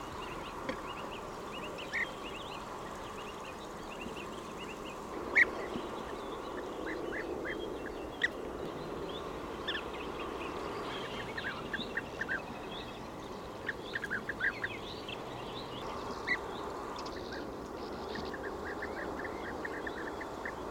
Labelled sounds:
European Bee-eater (Merops apiaster)
- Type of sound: flight call, song
- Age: adult
- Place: Arrondissement de Saintes (near Sainte-Gemme), Charente-Maritime, Nouvelle-Aquitaine, France
- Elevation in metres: 10
- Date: 2022-05-22 16:30